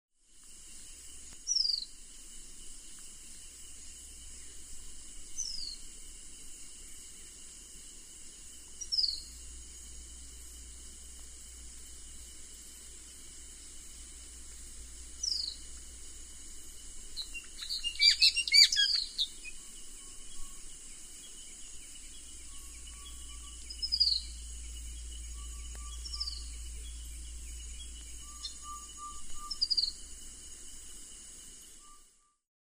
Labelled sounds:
Blue-throated Brown Sunbird (Cyanomitra cyanolaema)
- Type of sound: call
- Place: Abrafo Forest, Ghana
- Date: 2022-03-23 17:00